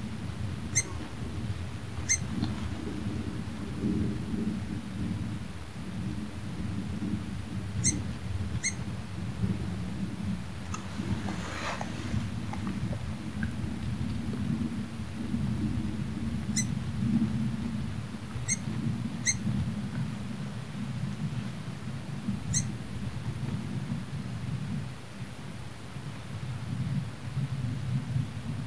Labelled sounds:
Perija Metaltail (Metallura iracunda)